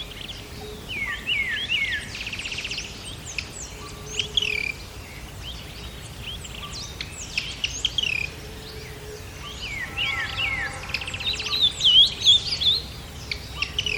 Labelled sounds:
Pearly-vented Tody-Tyrant (Hemitriccus margaritaceiventer)
- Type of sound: song